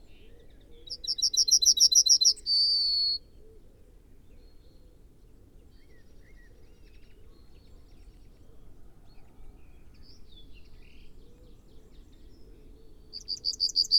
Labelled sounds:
Yellowhammer (Emberiza citrinella)
- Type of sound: song